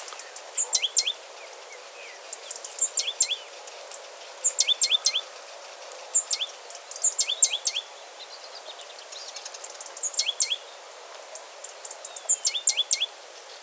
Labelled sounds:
Great Tit (Parus major)
- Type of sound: alarm call, call
- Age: adult
- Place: Ervedal, Avis, Portalegre, Portugal
- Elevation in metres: 200
- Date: 2023-12-19 10:00
- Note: Probably alarm call due to dog and my presence. Editing: High-pass filter